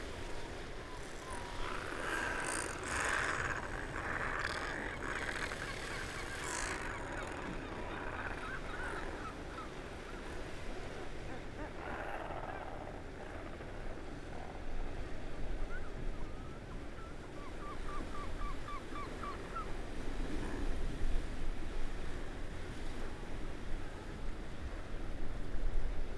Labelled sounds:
Razorbill (Alca torda)
- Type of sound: call
- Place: Marloes and St. Brides, Pembrokeshire, Wales, United Kingdom
- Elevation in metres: 10
- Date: 2016-05-16 17:45